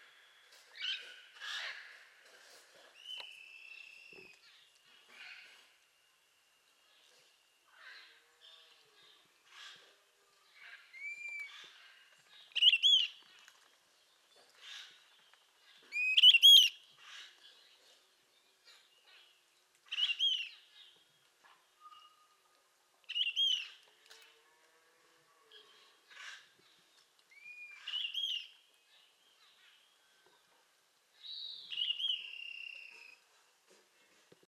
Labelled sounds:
Dusky-capped Flycatcher (Myiarchus tuberculifer)